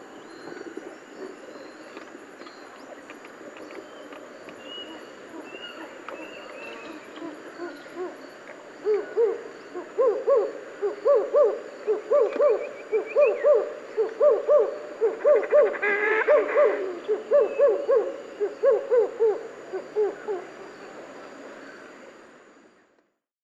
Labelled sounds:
White-crowned Hornbill (Berenicornis comatus)
- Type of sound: call